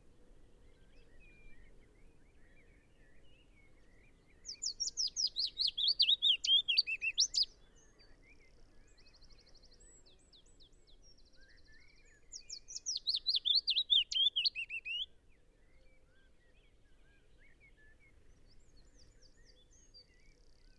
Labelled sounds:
Willow Warbler (Phylloscopus trochilus)
- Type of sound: song